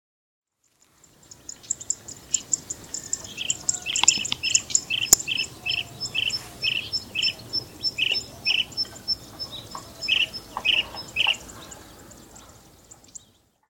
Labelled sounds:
Blue-tailed Bee-eater (Merops philippinus)
- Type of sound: flight call
- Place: Phan Thiet, Binh Thuan province, Vietnam
- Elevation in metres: 10
- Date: 2013-02-25 08:00
- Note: Bird passing overhead and calling. Other sounds: construction site, people talking